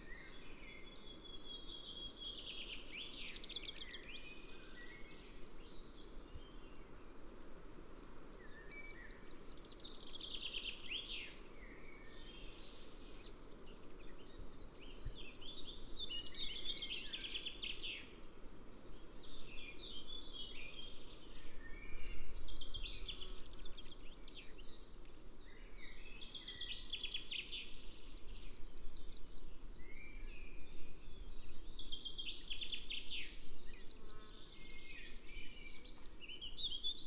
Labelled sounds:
Willow Tit (Poecile montanus)
- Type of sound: song